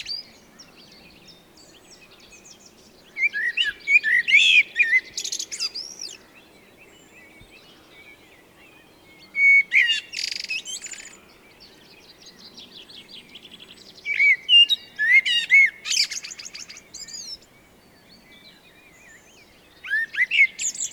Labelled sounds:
Common Blackbird (Turdus merula)
- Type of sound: song